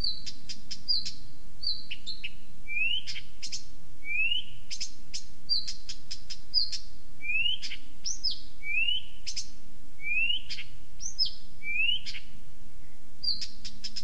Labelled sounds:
Blyth's Reed Warbler (Acrocephalus dumetorum)
- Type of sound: song